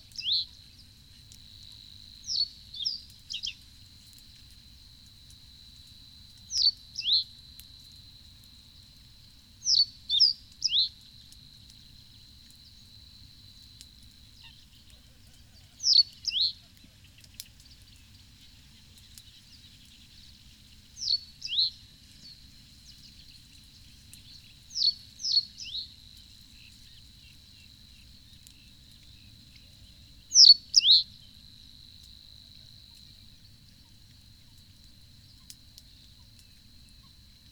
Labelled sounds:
Common Reed Bunting (Emberiza schoeniclus)
- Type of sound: song